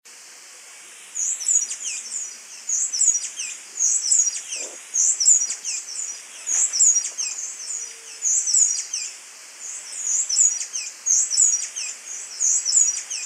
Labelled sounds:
Streak-throated Hermit (Phaethornis rupurumii)
- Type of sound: song
- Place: Igarapé do Franquinho, Ilha do Bailique, Arquipélago do Bailique, Macapá, Amapá, Brazil
- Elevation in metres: 10
- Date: 1996-11-16 10:00